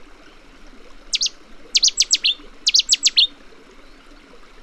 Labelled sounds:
Cetti's Warbler (Cettia cetti)
- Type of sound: song
- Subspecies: albiventris
- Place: Blagadarnoe, Kazakhstan
- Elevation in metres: 1078
- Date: 2011-05-24 04:51